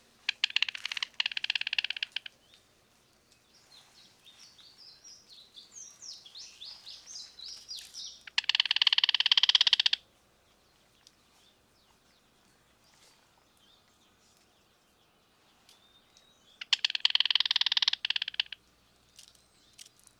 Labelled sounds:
Peruvian Treehunter (Thripadectes scrutator)
- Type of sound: song